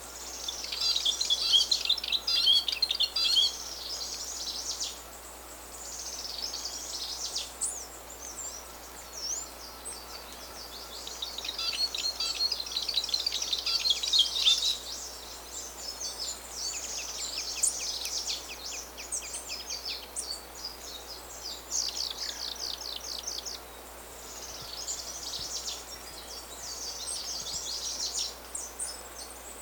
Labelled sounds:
Citrine Warbler (Myiothlypis luteoviridis)
- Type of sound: song